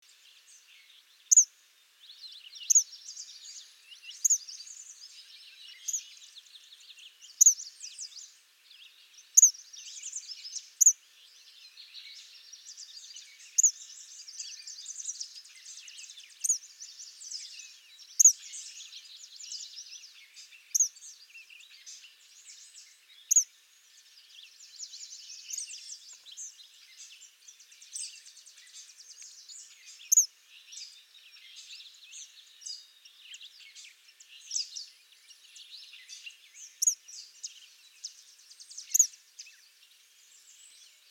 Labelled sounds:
Eastern Kingbird (Tyrannus tyrannus)
- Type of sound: call, song
- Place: Grey Cloud Dunes SNA, Washington, Minnesota, United States
- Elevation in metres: 220
- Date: 2013-05-25 8:18
- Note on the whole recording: Calls from one of a pair perched on small trees at edge of sandy prairie. Periodically the other member of the pair would alight nearby, prompting the twittering song heard several times through the recording. During the course of the recording, the birds changed perches several times: sometimes on Sumac, sometimes atop a Juniper tree